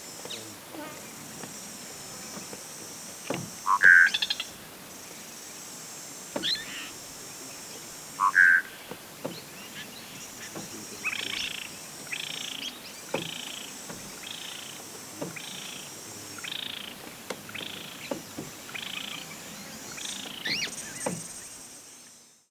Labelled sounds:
Red-naped Bushshrike (Laniarius ruficeps)
- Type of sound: call